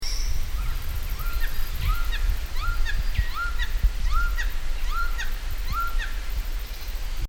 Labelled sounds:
Noisy Friarbird (Philemon corniculatus)
- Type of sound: song
- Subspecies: corniculatus
- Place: Kaban, QLD, Australia
- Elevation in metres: 950
- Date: 2011-12-06 8:00